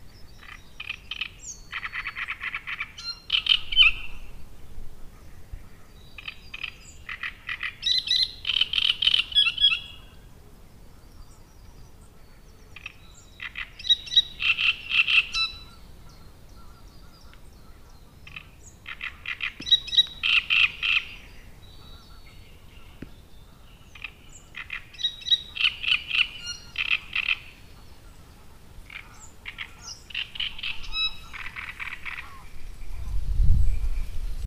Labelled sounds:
Great Reed Warbler (Acrocephalus arundinaceus)
- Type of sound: song